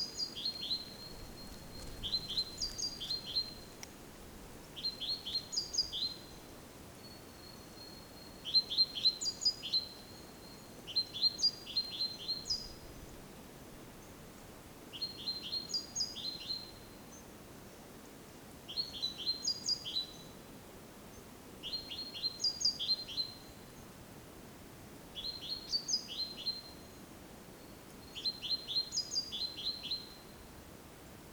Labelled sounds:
Great Tit (Parus major)
- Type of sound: song